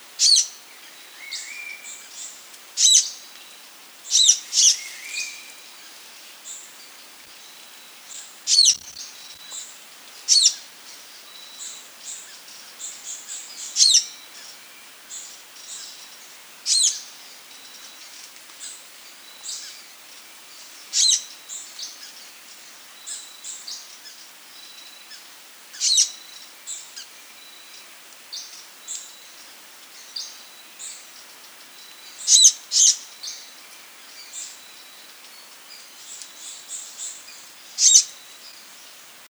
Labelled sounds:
Rufous-tailed Antbird (Drymophila genei)
- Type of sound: call